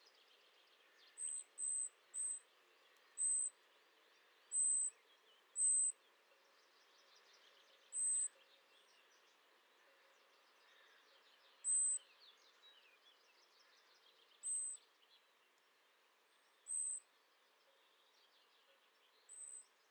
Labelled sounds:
Goldcrest (Regulus regulus)
- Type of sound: "n calls" in flight, alarm call, call, flight call, vibrated alarms
- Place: Le Reposoir, Haute-Savoie, Auvergne-Rhône-Alpes, France
- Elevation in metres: 1800
- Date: 2020-06-13 07:30